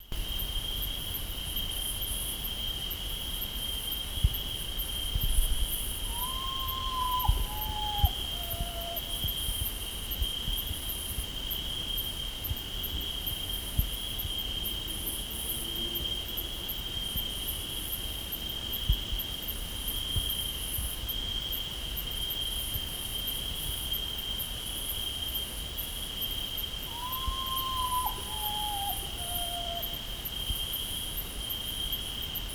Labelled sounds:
Common Potoo (Nyctibius griseus)
- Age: adult
- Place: RN San Sebastian de La Castellana, Antioquia, Colombia
- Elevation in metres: 2600
- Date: 2023-05-13 22:00